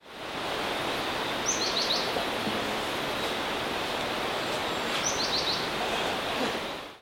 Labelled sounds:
Cinereous Tit (Parus cinereus)
- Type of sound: call
- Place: Gede Pangrango National Park, West Java Province, Java, Indonesia
- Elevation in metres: 1700
- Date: 2015-04-19 07:00